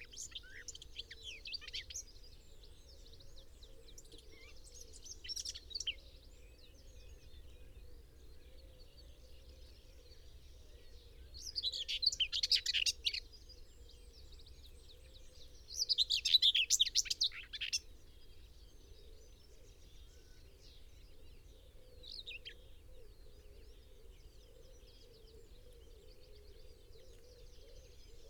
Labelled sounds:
Common Whitethroat (Curruca communis)